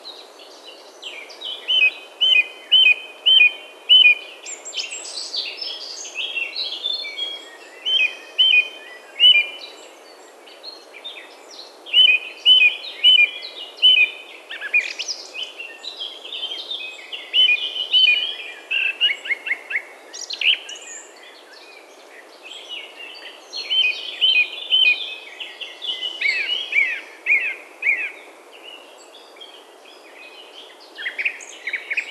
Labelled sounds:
Song Thrush (Turdus philomelos)
- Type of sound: song
- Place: Augsburg, Stadtwald, near Lech km: 49, 6, Germany
- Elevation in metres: 500
- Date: 2014-07-01 07:30